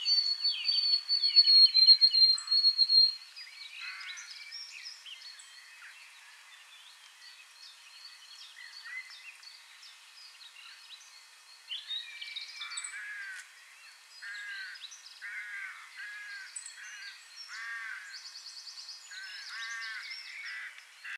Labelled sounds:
White-throated Sparrow (Zonotrichia albicollis)
- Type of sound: song